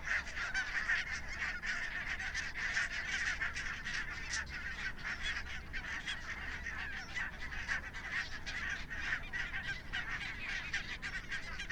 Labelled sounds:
Barnacle Goose (Branta leucopsis)